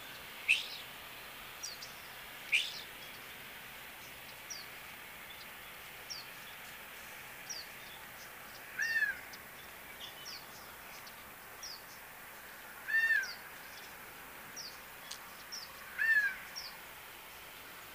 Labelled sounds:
Common Starling (Sturnus vulgaris)
- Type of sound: song